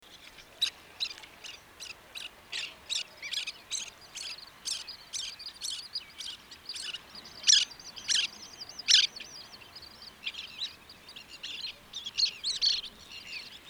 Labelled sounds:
Pied Kingfisher (Ceryle rudis)
- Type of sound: call
- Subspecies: leucomelanurus
- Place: Bundala National Park, Sri Lanka
- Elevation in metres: 10
- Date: 2014-04-03 16:55
- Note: natural vocalization; calls from one of a pair of birds hovering over a large salt pan